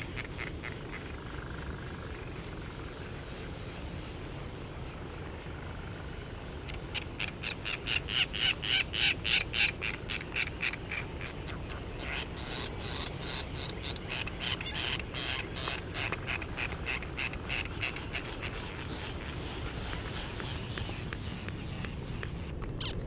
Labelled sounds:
White Tern (Gygis alba)
- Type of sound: call